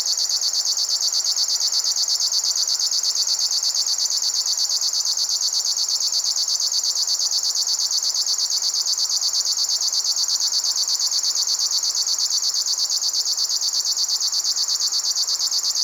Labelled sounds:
River Warbler (Locustella fluviatilis)
- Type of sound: song